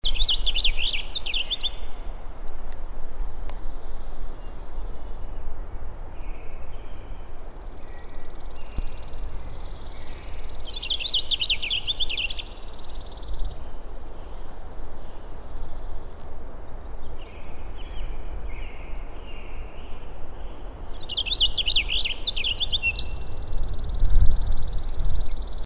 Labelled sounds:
Cassin's Finch (Haemorhous cassinii)
- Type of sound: song
- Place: Dunton Rd area, San Juan National Forest, Dolores County, Colorado, United States
- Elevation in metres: 3100
- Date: 2016-06-28 15:00
- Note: Natural song from bird in tall spruce in vast forest near roadside